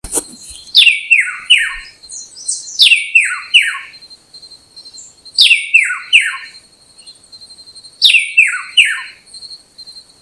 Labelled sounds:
Rosy Thrush-tanager (Rhodinocichla rosea)
- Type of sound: duet
- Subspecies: eximia
- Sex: female, male
- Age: adult
- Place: Provincia de Puntarenas, Costa Rica
- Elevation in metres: 750
- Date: 2022-01-16 06:00